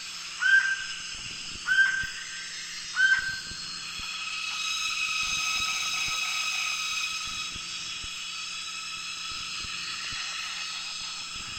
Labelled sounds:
Shovel-billed Kookaburra (Clytoceyx rex)
- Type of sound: song